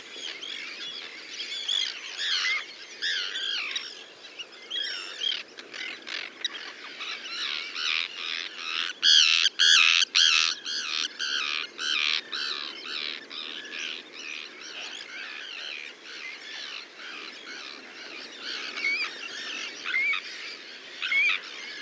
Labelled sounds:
Common Tern (Sterna hirundo)
- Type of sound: flight call
- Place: Tacumshane, Wexford, County Wexford, Ireland
- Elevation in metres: 0
- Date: 2022-05-25 12:00